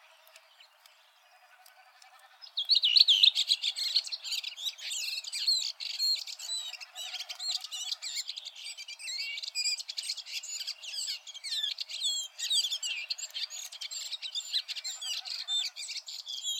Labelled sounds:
Redwing (Turdus iliacus)
- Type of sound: song